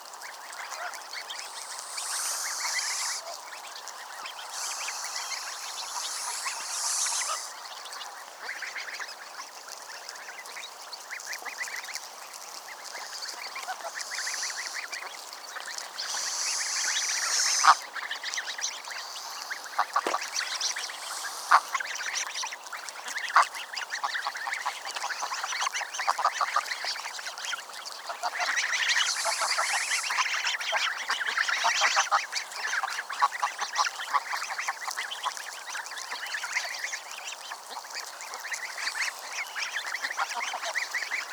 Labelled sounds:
Greylag Goose (Anser anser)
- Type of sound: alarm call, begging call, call, hissing
- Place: Blönduós, Northwestern Region, Iceland
- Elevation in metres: 0
- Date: 2018-07-25 12:00